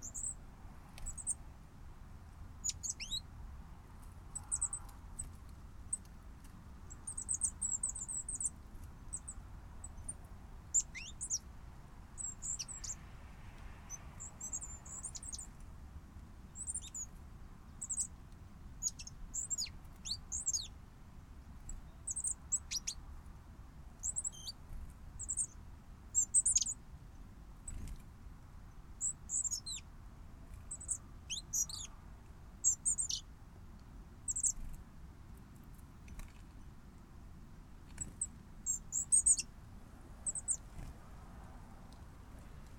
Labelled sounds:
Goldcrest (Regulus regulus)